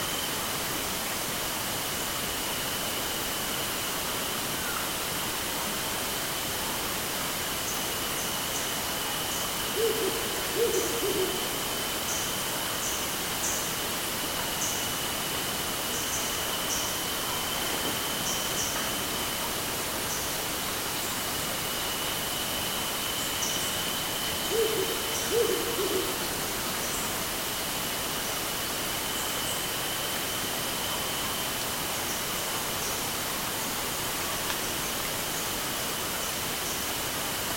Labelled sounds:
African Wood Owl (Strix woodfordii)
- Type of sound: call